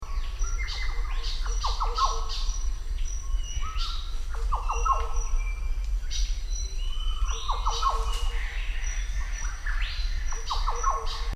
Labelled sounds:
Green Oriole (Oriolus flavocinctus)
- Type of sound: call
- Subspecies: flavotinctus
- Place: Iron Range National Park, QLD, Australia
- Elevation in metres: 100